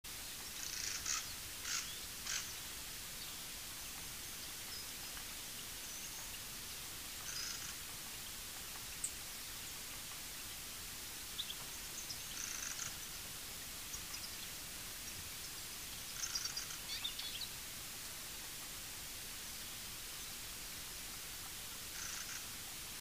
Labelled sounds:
Mistle Thrush (Turdus viscivorus)
- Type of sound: call
- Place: cortijo los quejigares, sierra de las nieves, málaga, andalucía, Spain
- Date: 2016-01-13
- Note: El lugar consiste en un bosque de media montaña de quejigos y pinsapos con estrato arbustivo de majuelo, rosal silvestre, etc